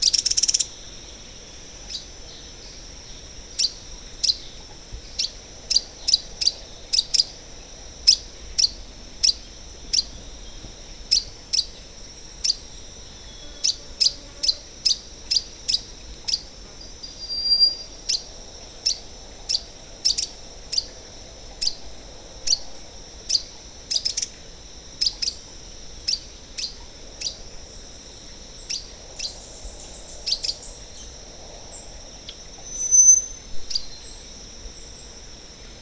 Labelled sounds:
Rufous-headed Tailorbird (Phyllergates heterolaemus)